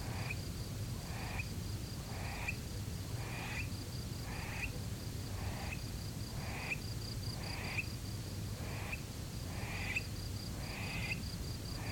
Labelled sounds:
Eurasian Stone-curlew (Burhinus oedicnemus)
- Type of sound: song